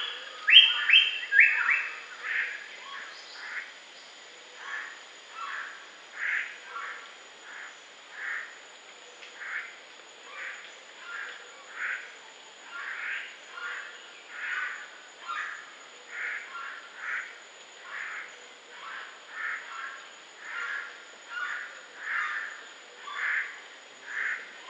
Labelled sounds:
Southern Variable Pitohui (Pitohui uropygialis)
- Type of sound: song